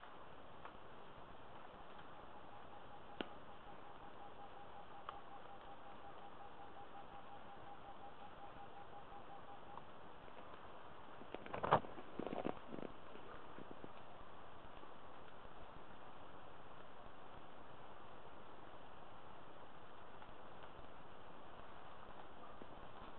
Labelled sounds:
Rufescent Screech Owl (Megascops ingens)
- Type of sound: song
- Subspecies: colombianus
- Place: Hacienda Tiquibuzo / Chillanes-Bucay Road / Bolivar, Ecuador
- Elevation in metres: 2404
- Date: 2010-04-24 20:05